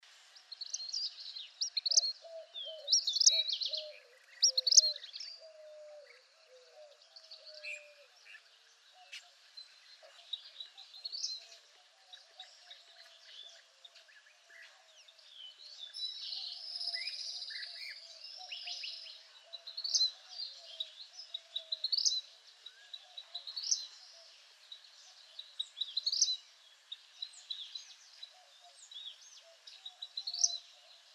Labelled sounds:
Vermilion Flycatcher (Pyrocephalus obscurus)
- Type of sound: flight song, song
- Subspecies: flammeus
- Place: Presa Chiculi, Rio Yaqui, Sonora, Mexico
- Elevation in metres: 40
- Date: 2018-05-09 07:56